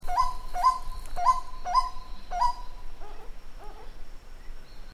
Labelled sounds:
Black-eared Wood Quail (Odontophorus melanotis)
- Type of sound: call
- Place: Altos del Frente, Cerro Azul, Panama
- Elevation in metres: 700
- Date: 2011-02-01 09:00
- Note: A solo and very responsive bird, truncated slightly